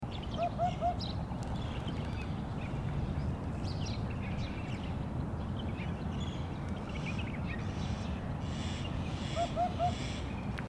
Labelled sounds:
Eurasian Hoopoe (Upupa epops)
- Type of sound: song
- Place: Mushrif Park (near Dubai), Dubai, United Arab Emirates
- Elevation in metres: 40
- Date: 2021-11-11 10:00